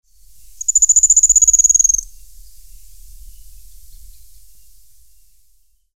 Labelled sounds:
White-barred Piculet (Picumnus cirratus)
- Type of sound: song
- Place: Argentina PN Mburucuya, Corrientes, Argentina
- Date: 1989-09-09